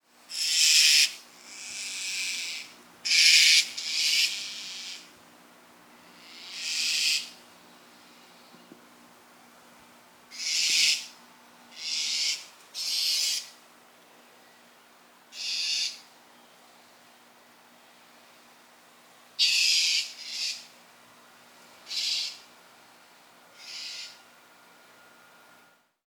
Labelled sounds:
Northern Mockingbird (Mimus polyglottos)
- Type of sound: alarm call
- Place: Harbor Island (near Dunmore Town), Harbour Island, Bahamas
- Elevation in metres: 20
- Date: 2018-05-20 06:00
- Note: Rode NT2. Grassy area near water, raspy call